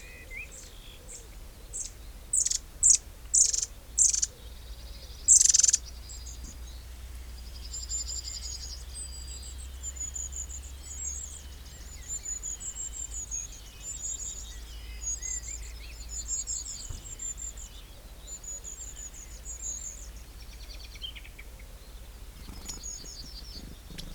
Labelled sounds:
Long-tailed Tit (Aegithalos caudatus)
- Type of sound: call
- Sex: female, male
- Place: Ryedale District (near Helperthorpe), North Yorkshire, England, United Kingdom
- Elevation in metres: 80
- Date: 2016-05-28 07:05
- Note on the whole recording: Long-tailed tit calls ... not filtered ... open lavaliers clipped to clothes pegs ... fastened to branch ... recorded close to nest site ... background noise... time edited